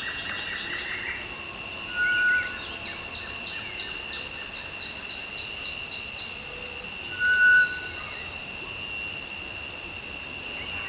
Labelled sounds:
Cinereous Tinamou (Crypturellus cinereus)
- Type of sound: Song